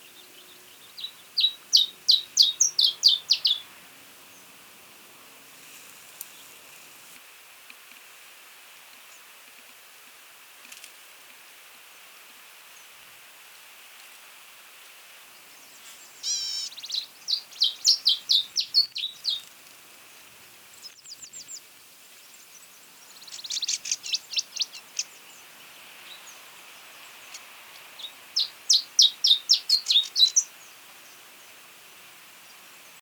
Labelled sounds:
Cape Bunting (Emberiza capensis)
- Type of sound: song